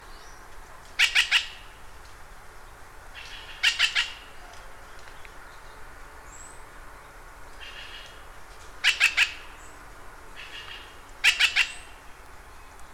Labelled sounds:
Tufted Jay (Cyanocorax dickeyi)
- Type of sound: call
- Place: Barranca Rancho Liebre, Sinaloa, Mexico
- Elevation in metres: 1900
- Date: 2002-04-03 06:30
- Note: ID certainty 100%. (Archiv. tape 145 side B track 21 seq. B)